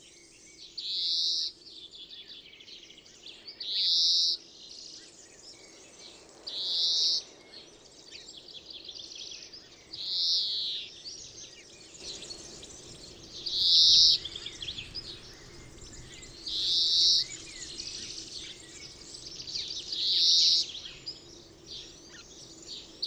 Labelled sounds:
European Greenfinch (Chloris chloris)
- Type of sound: song
- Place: Arboussols, Pyrénées-Orientales, Occitanie, France
- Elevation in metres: 600
- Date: 2021-03-25 07:09